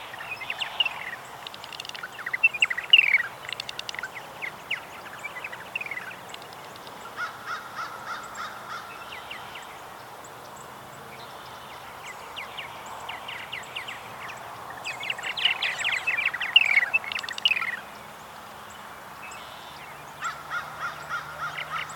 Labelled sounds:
Purple Martin (Progne subis)
- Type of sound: song